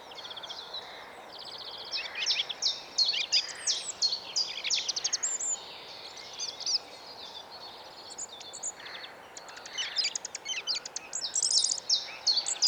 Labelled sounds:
Song Thrush (Turdus philomelos)
- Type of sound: subsong